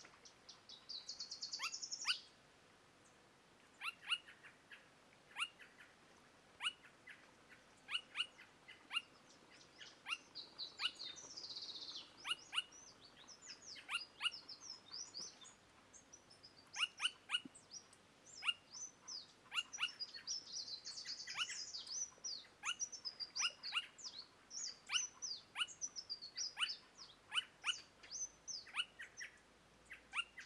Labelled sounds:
Blackish Tapaculo (Scytalopus latrans)
- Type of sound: song